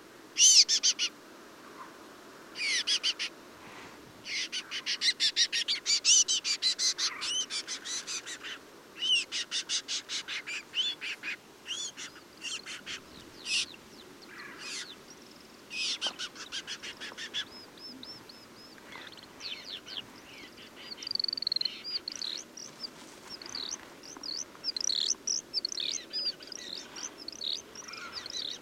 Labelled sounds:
Ground Tit (Pseudopodoces humilis)